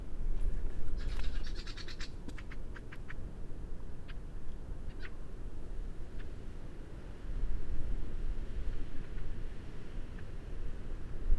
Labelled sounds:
Fieldfare (Turdus pilaris)
- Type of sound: call, flight call
- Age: adult
- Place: Ryedale District, (near Helperthorpe), North Yorkshire, England, United Kingdom
- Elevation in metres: 80
- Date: 2021-01-22 07:49
- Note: Fieldfare call ... dp a4060s in parabolic to MixPre3 ... not edited ... background noise